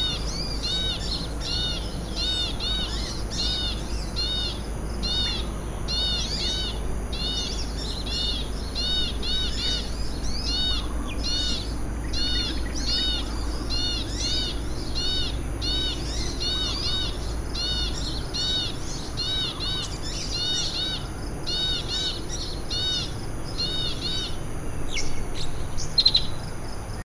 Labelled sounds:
Yellow-bellied Prinia (Prinia flaviventris)
- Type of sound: call